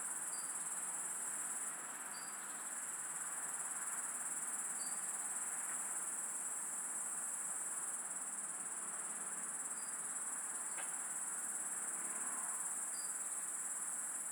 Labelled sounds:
Short-toed Treecreeper (Certhia brachydactyla)
- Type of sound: call
- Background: Yellowhammer (Emberiza citrinella)
- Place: Bobingen / Schwettinger -in Bayern, Germany
- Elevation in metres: 516
- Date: 2019-09-29 19:00